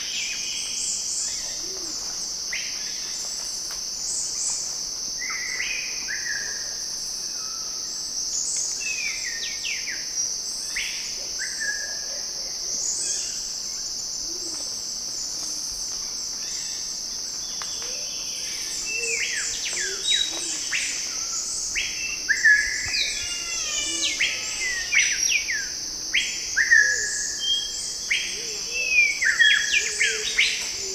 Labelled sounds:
Philippine Fairy-bluebird (Irena cyanogastra)
- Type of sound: song